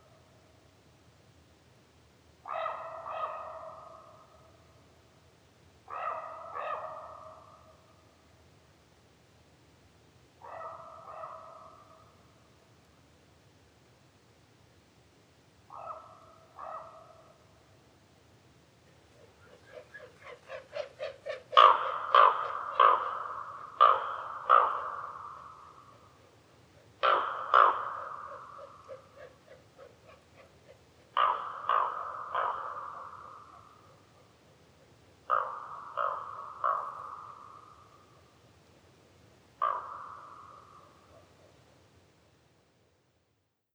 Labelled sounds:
Northern Raven (Corvus corax)
- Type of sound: call